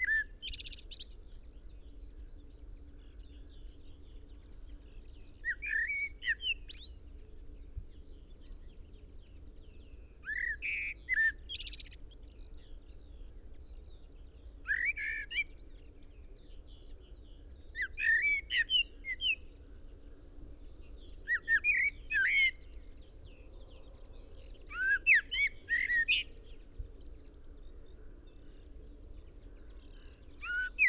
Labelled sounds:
Common Blackbird (Turdus merula)
- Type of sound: song